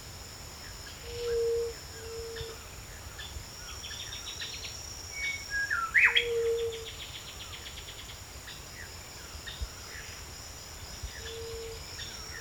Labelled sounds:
Whiskered Wren (Pheugopedius mystacalis)
- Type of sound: song